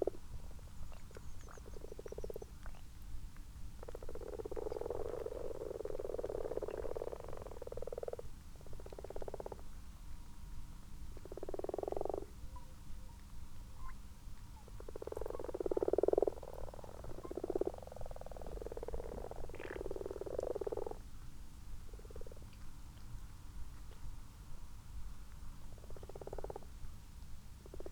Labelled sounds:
Common Frog (Rana temporaria)
- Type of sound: advertisement call